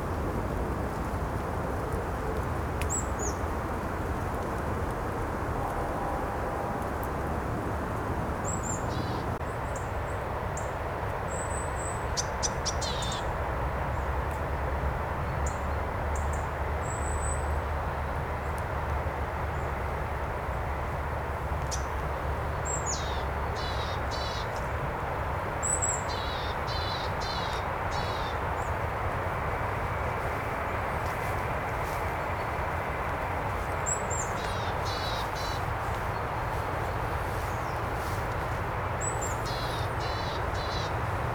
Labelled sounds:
Willow Tit (Poecile montanus)
- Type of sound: call